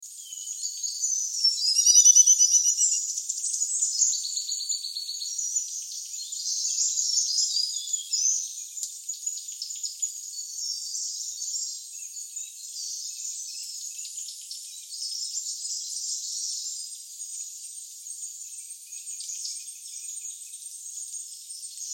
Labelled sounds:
Schlegel's Asity (Philepitta schlegeli)
- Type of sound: call, song
- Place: Ampijoroa Station, Ankarafonsika NP, Mahajanga Prov., Madagascar
- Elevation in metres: 120
- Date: 2010-11-21 8:56